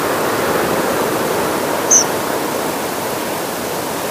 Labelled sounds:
Tree Pipit (Anthus trivialis)
- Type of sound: flight call
- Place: Ireland (near Tacumshane), Wexford, County Wexford, Ireland
- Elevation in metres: 0
- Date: 2021-09-15 06:46